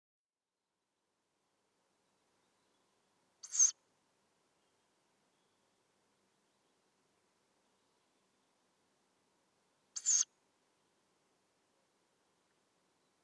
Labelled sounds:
Tawny Owl (Strix aluco)
- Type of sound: begging call
- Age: juvenile
- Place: Fröstorp, Tibro, Västergötland, Sweden
- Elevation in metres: 150
- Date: 2015-05-26 01:57
- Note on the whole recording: Call from a nestbox